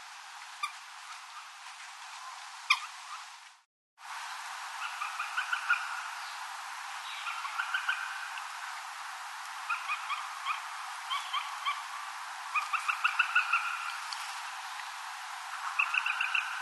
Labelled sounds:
Common Moorhen (Gallinula chloropus)